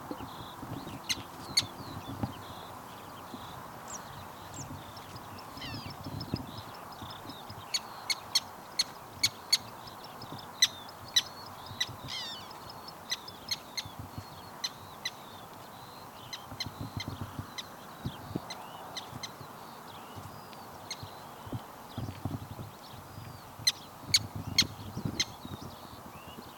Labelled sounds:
Black Tern (Chlidonias niger)
- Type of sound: flight call
- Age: adult
- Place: Le petit mothais (près de Champagné-les-Marais), Vendée, Pays de la Loire, France
- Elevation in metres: 0
- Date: 2021-07-10 09:00